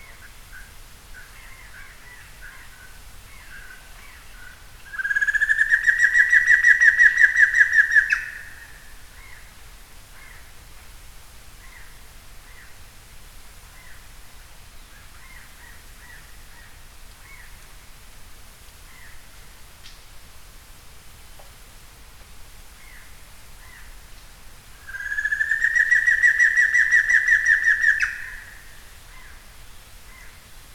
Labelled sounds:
Giant Antshrike (Batara cinerea)
- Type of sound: song